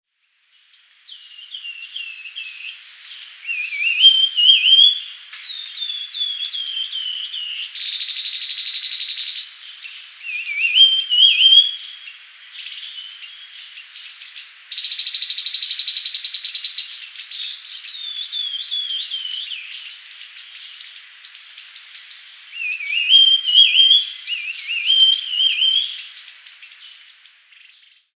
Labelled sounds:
Grey-headed Babbler (Stachyris poliocephala)
- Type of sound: call, song
- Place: Bala, Thailand
- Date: 2003-07-26
- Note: song is scored